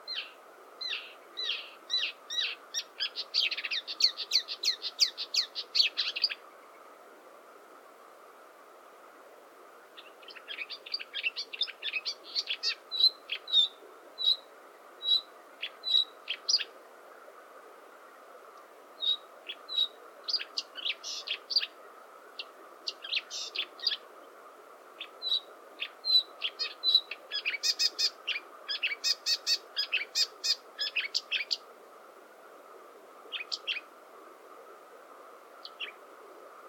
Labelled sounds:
Marsh Warbler (Acrocephalus palustris)
- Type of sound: song